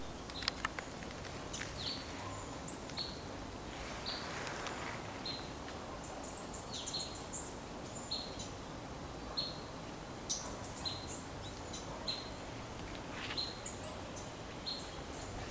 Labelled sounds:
Hammond's Flycatcher (Empidonax hammondii)
- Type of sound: call
- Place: Finca El Pilar, San Cristobal El Bajo, Sacatepequez, Guatemala
- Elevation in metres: 1700
- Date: 2016-12-04 16:00